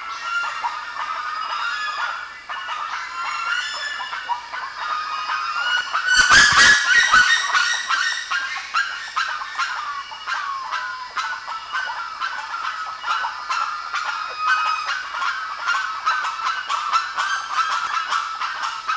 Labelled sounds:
Cauca Guan (Penelope perspicax)
- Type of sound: alarm call